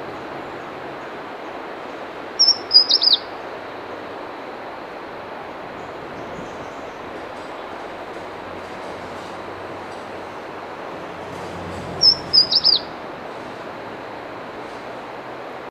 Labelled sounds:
Chestnut-headed Tesia (Cettia castaneocoronata)